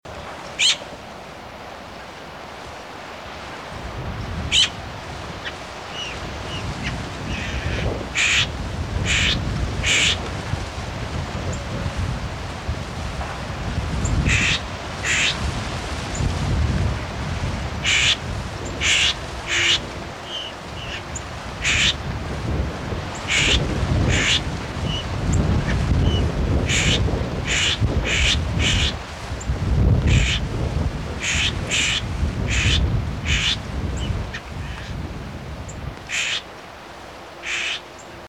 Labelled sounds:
Florida Scrub Jay (Aphelocoma coerulescens)
- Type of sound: call
- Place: Oscar Scherer State Park, Osprey, FL, United States
- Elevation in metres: 3
- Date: 2008-01-16
- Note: Score for first two calls